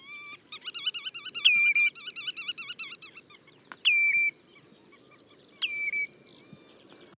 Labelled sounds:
Common Redshank (Tringa totanus)
- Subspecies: totanus